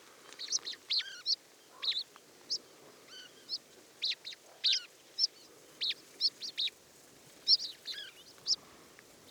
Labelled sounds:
Richard's Pipit (Anthus richardi)
- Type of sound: flight call
- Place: Ögiy, Ulziit, Arkhangai, Mongolia
- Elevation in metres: 1300
- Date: 2022-09-09 08:00